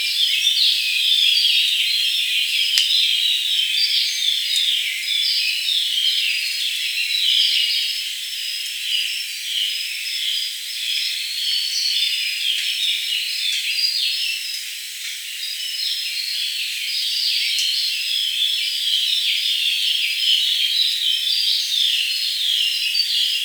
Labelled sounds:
Pemba Sunbird (Cinnyris pembae)
- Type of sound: song